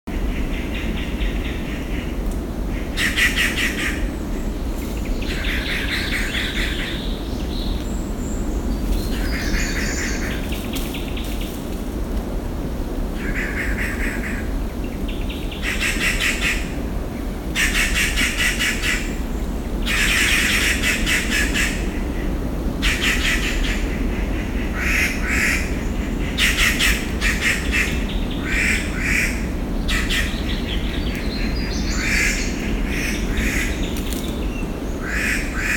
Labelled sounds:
Sickle-billed Vanga (Falculea palliata)
- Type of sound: call
- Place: Bobangira Forest, Madagascar
- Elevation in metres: 10
- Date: 2020-10-30 13:25